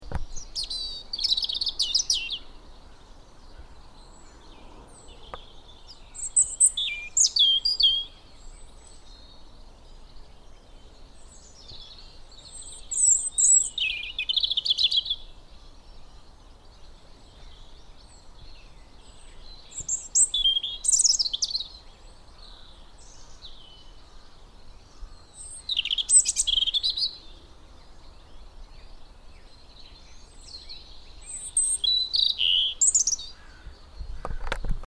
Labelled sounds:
European Robin (Erithacus rubecula)
- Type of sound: song
- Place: Great Britain (near Ketton), Rutland, England, United Kingdom
- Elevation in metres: 40
- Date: 2020-01-24 13:30
- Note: Song from bird in garden at edge of village